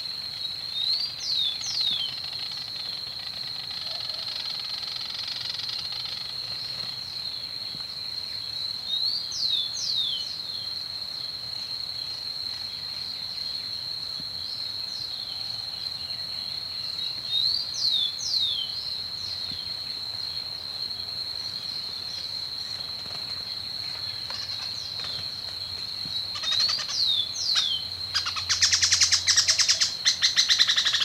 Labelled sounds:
Buff-browed Foliage-gleaner (Syndactyla rufosuperciliata)
- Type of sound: song